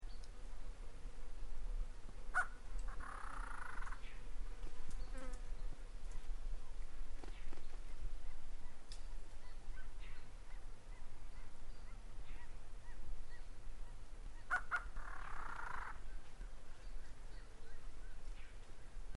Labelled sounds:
Collared Antshrike (Thamnophilus bernardi)
- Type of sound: song
- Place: Chaparri Lodge, Lambayeque, Peru
- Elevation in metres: 440
- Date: 2011-05-10 18:12
- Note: Bark-rattle song, given twice. Close bird, with very little noise - sings quietly